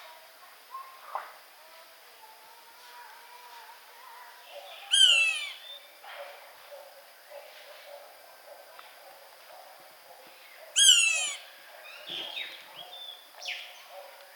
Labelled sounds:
Lesser Yellownape (Picus chlorolophus)
- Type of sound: call